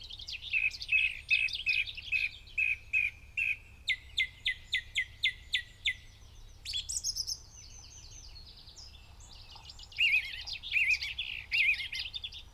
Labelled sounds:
Song Thrush (Turdus philomelos)
- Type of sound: song